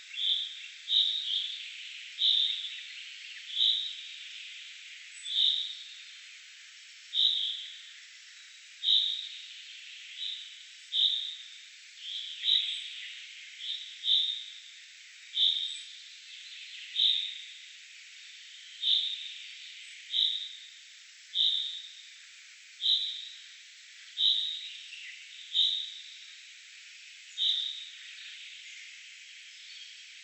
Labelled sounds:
Common Chaffinch (Fringilla coelebs)